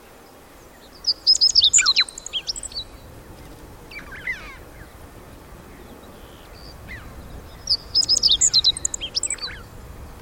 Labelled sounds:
Meadow Bunting (Emberiza cioides)
- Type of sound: song